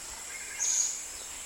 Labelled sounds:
Blue-crowned Hanging Parrot (Loriculus galgulus)
- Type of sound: call
- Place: Tabin Wildlife Preserve, Lahad Datu, Sabah, Malaysia
- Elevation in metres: 280
- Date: 2013-08-24 07:00